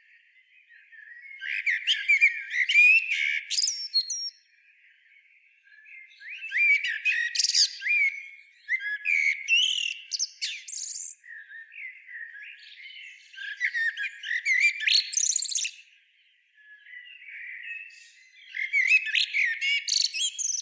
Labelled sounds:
Common Blackbird (Turdus merula)
- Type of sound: song